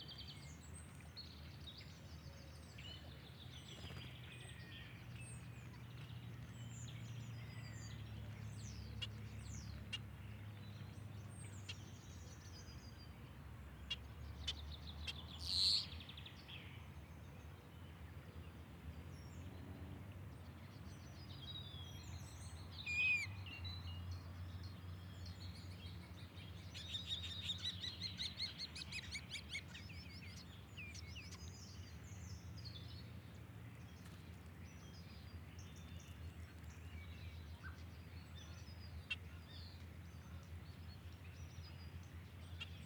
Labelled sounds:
Common Starling (Sturnus vulgaris)
- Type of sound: song